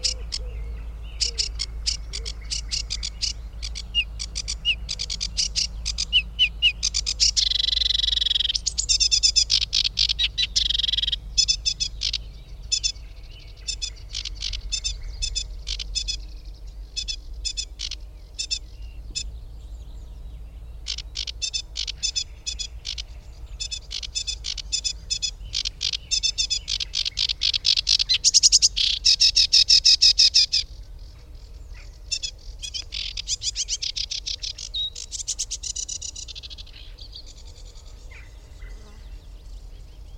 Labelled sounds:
Sedge Warbler (Acrocephalus schoenobaenus)
- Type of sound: song